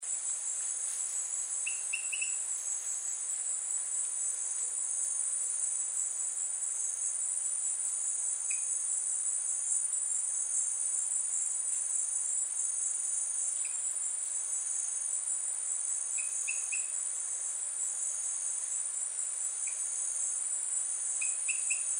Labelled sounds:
Pelzeln's Tody-Tyrant (Hemitriccus inornatus)
- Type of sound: call, song
- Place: Presidente Figueiredo, Presidente Figueiredo, Amazonas, Brazil
- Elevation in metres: 110
- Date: 2015-09-07 16:30